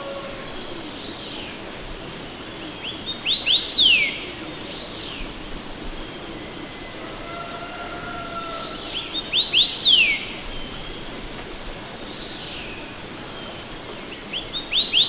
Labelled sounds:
White-eared Sibia (Heterophasia auricularis)
- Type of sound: song